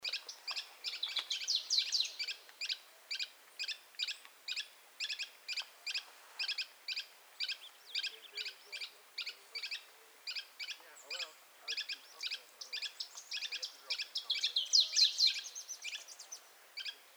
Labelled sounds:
Line-cheeked Spinetail (Cranioleuca antisiensis)
- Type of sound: call
- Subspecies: baroni
- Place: N of San Marcos, Cajamarca, Peru
- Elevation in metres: 3500
- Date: 2013-06-13 08:30
- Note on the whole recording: Aggravated calls in response to playback from a pair in short (3-6m) semi-humid temperate shrub-woodland in a shaded valley. Birds here were bright rufous on crown and wings, whitish face, breast, smallish size